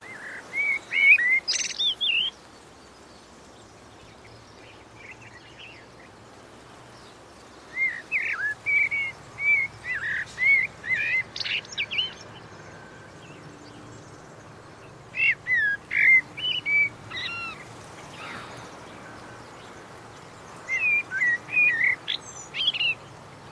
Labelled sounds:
Common Blackbird (Turdus merula)
- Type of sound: song
- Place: Oualidia, Morocco
- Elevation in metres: 0
- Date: 2012-05-02 06:00